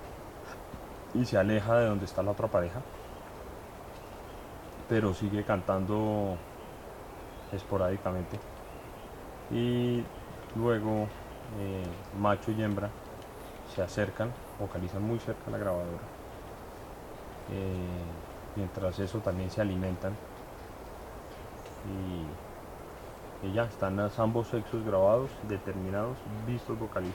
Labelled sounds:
Uniform Antshrike (Thamnophilus unicolor)